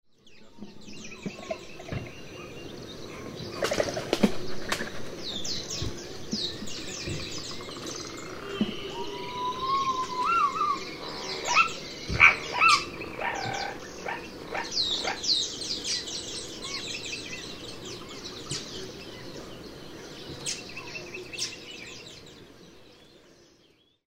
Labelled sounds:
Bruce's Green Pigeon (Treron waalia)
- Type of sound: call
- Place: Wadi Darbat, Dhofar, Oman
- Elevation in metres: 280
- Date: 2014-01-04 09:28
- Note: Individual foraging in top strata of fig trees in riverine forest. Recording Equipment: Telinga Pro 7 Stereo Dat Mic, Sounddevices 702